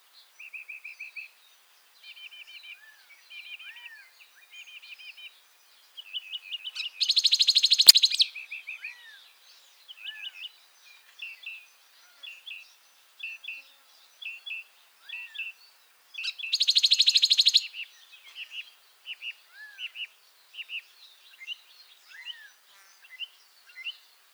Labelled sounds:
Canyon Towhee (Melozone fusca)
- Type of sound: song